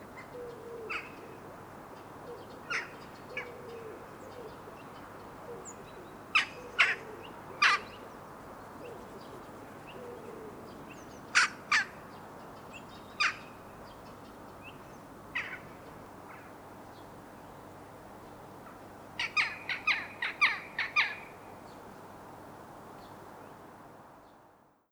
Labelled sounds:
Western Jackdaw (Coloeus monedula)
- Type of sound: call